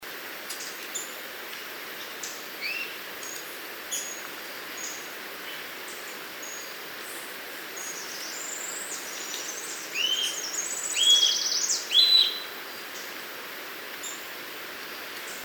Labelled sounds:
Grey-crowned Flatbill (Tolmomyias poliocephalus)
- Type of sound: call, song
- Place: Reserva Natural da Vale do Rio Doce, ES, Brazil
- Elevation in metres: 40
- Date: 2004-03-13 11:34